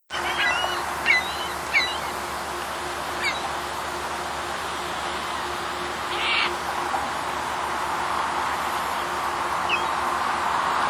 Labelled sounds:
Ring-billed Gull (Larus delawarensis)
- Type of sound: call
- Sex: female, male
- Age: juvenile
- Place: Croton Train Station, Croton, New York, United States
- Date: 2010-08-24 15:00
- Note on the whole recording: About 15 to 20 birds feeding on the shore of the river